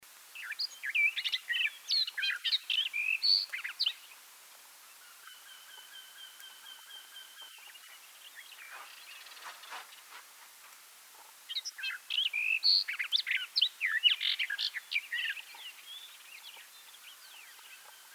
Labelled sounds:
Barred Warbler (Curruca nisoria)
- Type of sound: song
- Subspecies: merzbacheri
- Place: Baga Bogt, Baruunbayan-Ulaan, Övörkhangai, Mongolia
- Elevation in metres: 2300
- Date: 2019-05-29 06:08